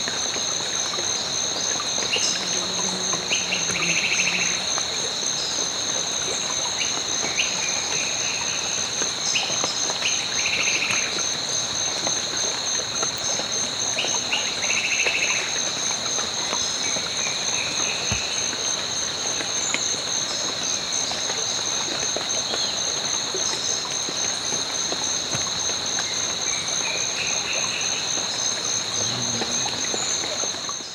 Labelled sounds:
Brown-rumped Foliage-gleaner (Automolus melanopezus)
- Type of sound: song